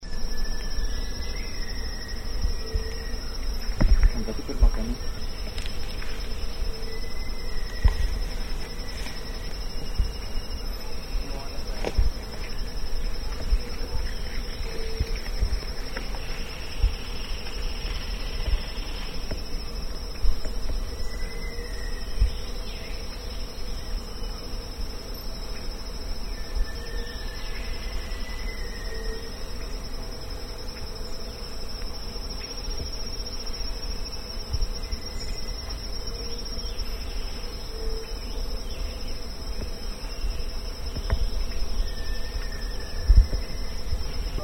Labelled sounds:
Little Tinamou (Crypturellus soui)
- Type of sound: song
- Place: Vereda Cumaca, Municipio de Tibacuy, Cundinamarca, Colombia
- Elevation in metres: 1510
- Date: 2010-01-02 07:00